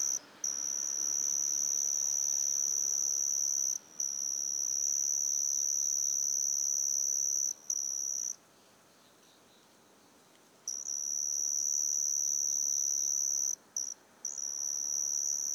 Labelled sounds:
Polionemobius taprobanense
- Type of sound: calling song